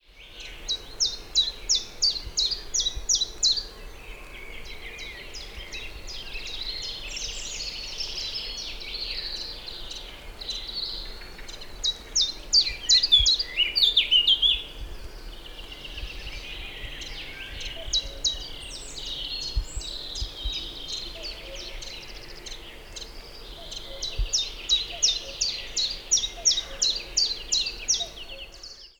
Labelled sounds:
Common Chiffchaff (Phylloscopus collybita)
- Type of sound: song
- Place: Collandres, Cantal, Auvergne-Rhône-Alpes, France
- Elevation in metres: 1200
- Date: 2017-06-01 21:10